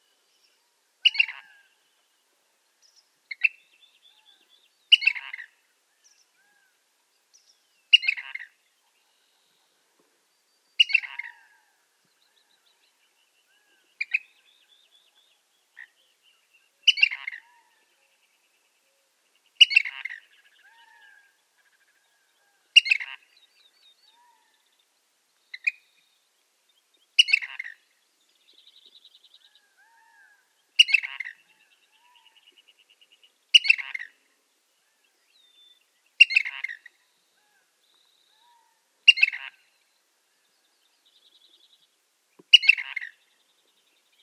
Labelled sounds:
Ash-throated Flycatcher (Myiarchus cinerascens)